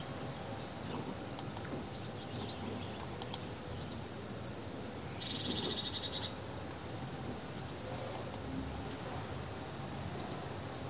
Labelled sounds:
Eurasian Blue Tit (Cyanistes caeruleus)
- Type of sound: call
- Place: Cuenca Alta del Manzanares (near Soto del Real), Madrid, Comunidad de Madrid, Spain
- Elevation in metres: 950
- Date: 2020-08-29 11:57
- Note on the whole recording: Grabado en Urbanización con abundante arbolado